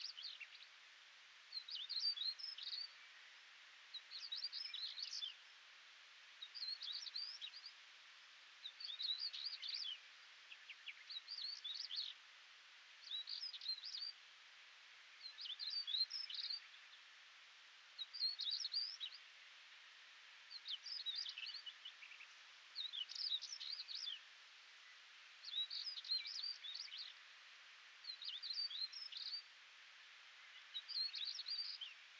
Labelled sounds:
European Stonechat (Saxicola rubicola)
- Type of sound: song